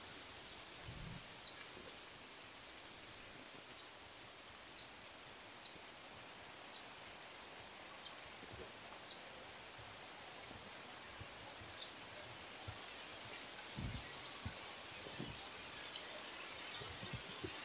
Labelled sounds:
Eastern Bonelli's Warbler (Phylloscopus orientalis)
- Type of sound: call
- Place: Hœdic, Morbihan, Bretagne, France
- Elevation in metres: 0
- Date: 2020-08-23 11:30